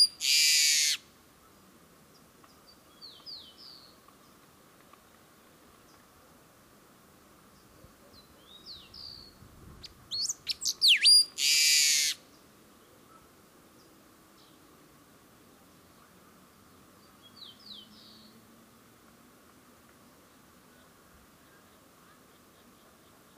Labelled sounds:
Long-tailed Meadowlark (Leistes loyca)
- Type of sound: song